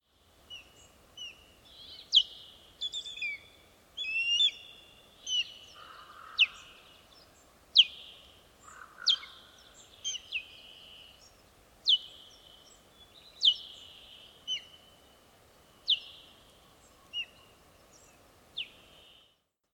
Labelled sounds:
Western Osprey (Pandion haliaetus)
- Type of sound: flight call
- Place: Malå Municipality, Västerbottens län, Sweden
- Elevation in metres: 380
- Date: 2020-05-25 07:00